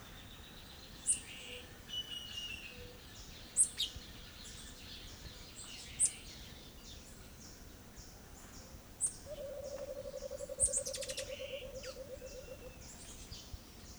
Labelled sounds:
Red-headed Barbet (Eubucco bourcierii)